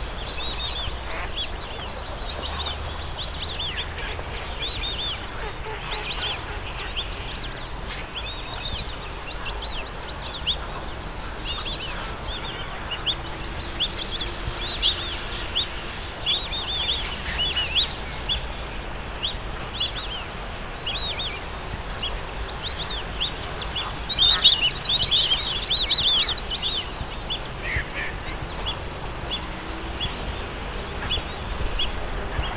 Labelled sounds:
White-faced Whistling Duck (Dendrocygna viduata)
- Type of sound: call